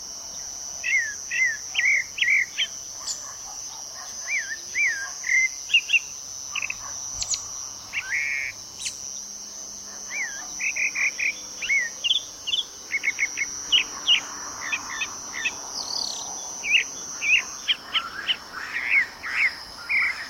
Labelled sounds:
Pale-breasted Thrush (Turdus leucomelas)